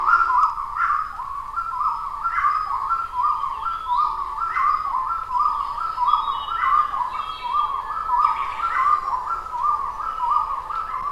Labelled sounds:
Spotted Wood Quail (Odontophorus guttatus)
- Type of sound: song
- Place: Valle Nacional road, Oaxaca, Mexico
- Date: 2003-04-16 07:30
- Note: ID certainty 100%. (Archiv. tape 167 side B track 48 seq. A)